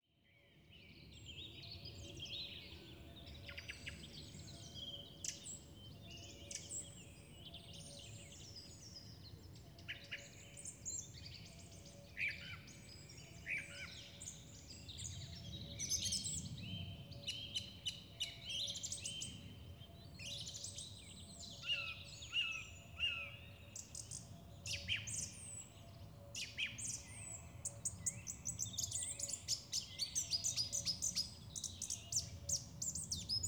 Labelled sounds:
Song Thrush (Turdus philomelos)
- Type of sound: song
- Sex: male
- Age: adult
- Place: Naturpark Stromberg-Heuchelberg, Baden-Württemberg, Germany
- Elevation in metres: 300
- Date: 2023-05-01 21:15
- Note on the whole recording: Extract of WAV-version of XC801259